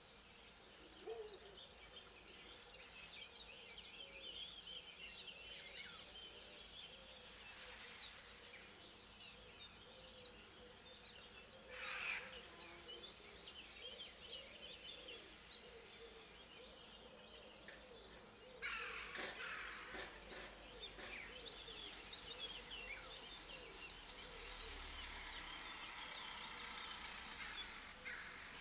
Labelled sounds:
Common Swift (Apus apus)
- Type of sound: flight call